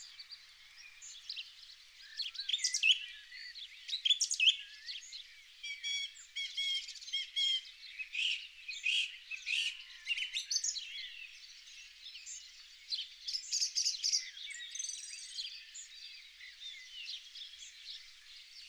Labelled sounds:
Song Thrush (Turdus philomelos)
- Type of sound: song